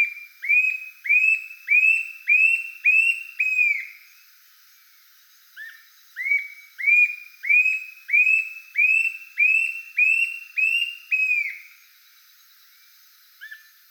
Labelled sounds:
Grey-hooded Attila (Attila rufus)
- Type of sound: song